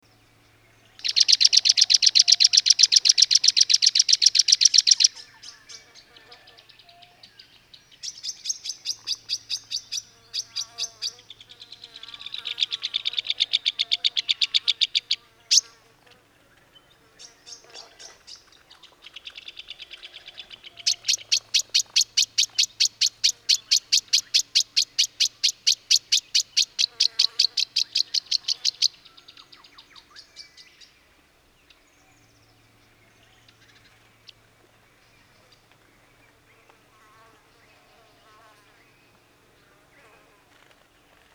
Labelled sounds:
Brown-headed Honeyeater (Melithreptus brevirostris)
- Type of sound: song
- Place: Cunnamulla - Eulo Road, Queensland, Australia
- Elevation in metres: 180
- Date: 2016-01-08 08:00
- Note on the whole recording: songs from one of a small group of this species, moving through tall mulga, in response to playback